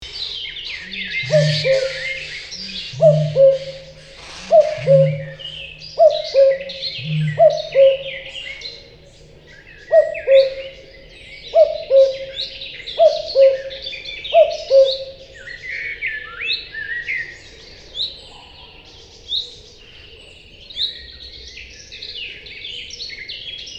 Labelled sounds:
Common Cuckoo (Cuculus canorus)
- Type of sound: song
- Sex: male
- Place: Hummelstaviken, Trögden, Uppland, Sweden
- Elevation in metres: 0
- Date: 2023-06-03 04:45
- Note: SNR 44dB(ISO/ITU)